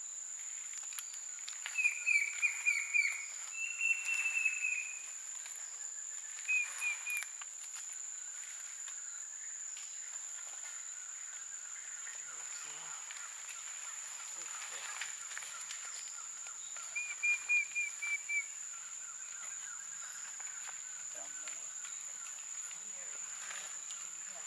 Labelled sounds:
Fringe-backed Fire-eye (Pyriglena atra)
- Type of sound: song